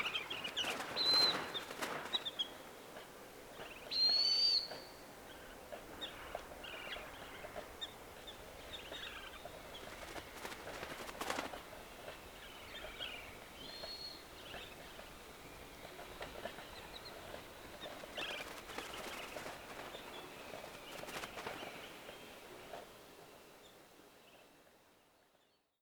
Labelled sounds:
White-throated Laughingthrush (Pterorhinus albogularis)